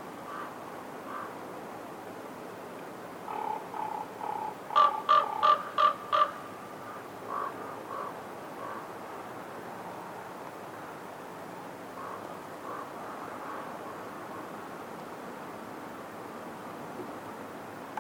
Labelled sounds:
Northern Raven (Corvus corax)
- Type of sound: call